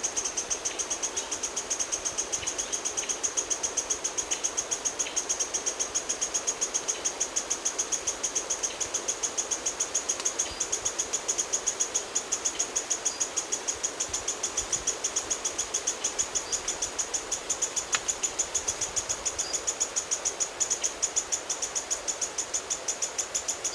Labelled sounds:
Amazilia Hummingbird (Amazilis amazilia)
- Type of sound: alarm call